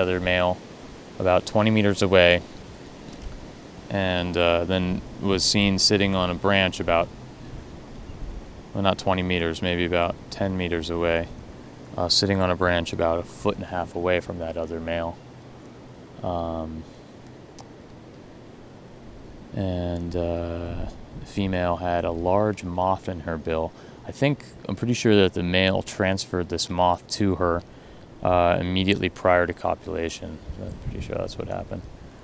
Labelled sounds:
Tufted Titmouse (Baeolophus bicolor)
- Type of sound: call